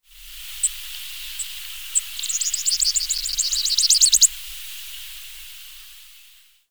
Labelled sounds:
Patagonian Yellow Finch (Sicalis lebruni)
- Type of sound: song
- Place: Caolin Alto hacia Chacao, IX Region, Chile
- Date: 1999-01-06